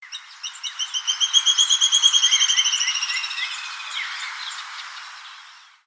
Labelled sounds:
Water Thick-knee (Burhinus vermiculatus)
- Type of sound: call
- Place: Port Alfred, Eastern Cape, South Africa
- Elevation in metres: 0
- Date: 2017-08-08 14:46